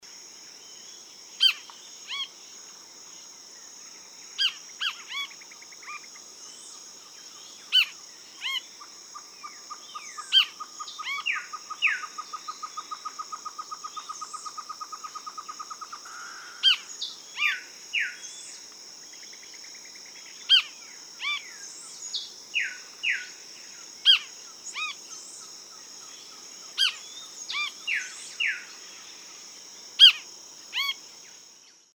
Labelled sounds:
Plain-crowned Spinetail (Synallaxis gujanensis)
- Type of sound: song
- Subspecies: gujanensis
- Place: Parque Nacional da Amazônia, Brazil
- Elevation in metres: 50
- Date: 2000-09-04 06:26
- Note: At terra firme forest edge, in low vegetation beside water